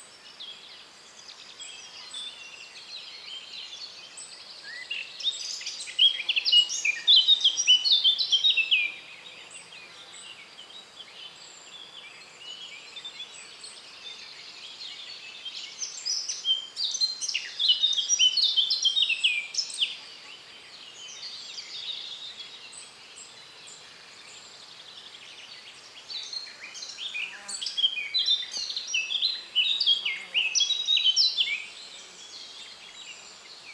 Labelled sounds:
Eurasian Blackcap (Sylvia atricapilla)
- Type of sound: song